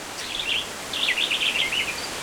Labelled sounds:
Sombre Greenbul (Andropadus importunus)
- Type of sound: song
- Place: Unguja Ukuu (western part of Jozani NP_rarely visited_includes birds from just outside the forest), Tanzania
- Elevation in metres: 35
- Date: 2021-01-24 11:55